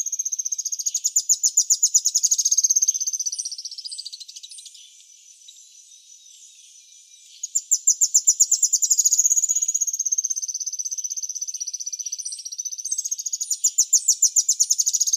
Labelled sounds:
Red-faced Spinetail (Cranioleuca erythrops)
- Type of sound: song